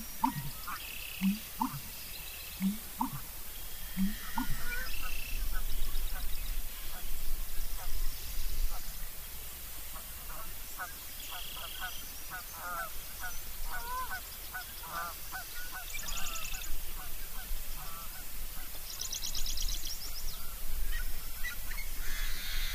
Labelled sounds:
American Bittern (Botaurus lentiginosus)
- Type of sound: song